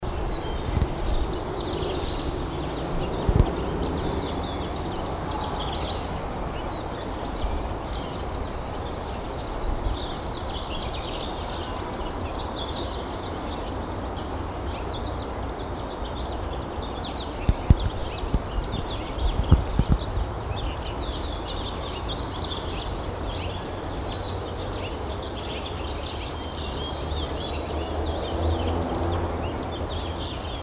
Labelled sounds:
Nashville Warbler (Leiothlypis ruficapilla)
- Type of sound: call
- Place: Parque Los Colomos, Guadalajara, Jalisco, Mexico
- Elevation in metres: 1600
- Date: 2015-10-07 13:30